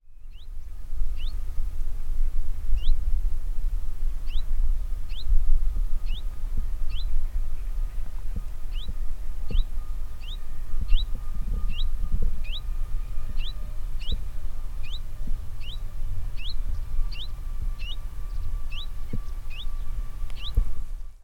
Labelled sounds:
Common Chiffchaff (Phylloscopus collybita)
- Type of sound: call
- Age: adult
- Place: Qizilagac, "Little Kizil-Agach", Azerbaijan
- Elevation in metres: -30
- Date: 2022-10-19 08:30
- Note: Calls from fairly bright abietinus-type migrant in shrubbery on shoreline of Caspian Sea